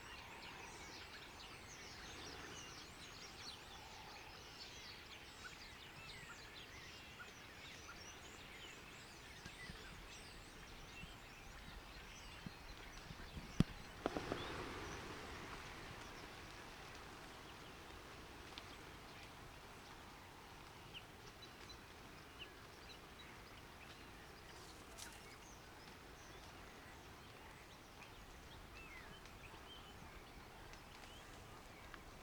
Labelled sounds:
Common Starling (Sturnus vulgaris)